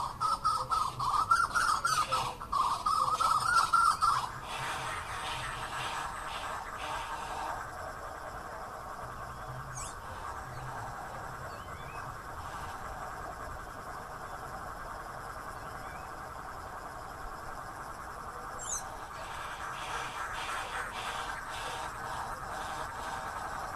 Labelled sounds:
Greater Ani (Crotophaga major)